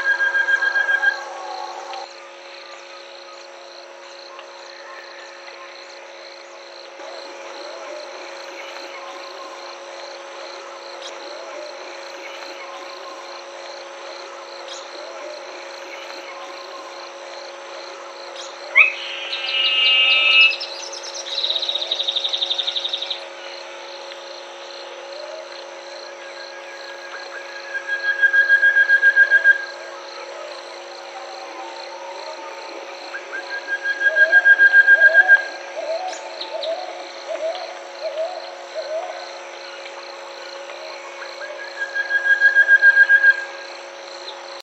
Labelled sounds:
Shining Flycatcher (Myiagra alecto)
- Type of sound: song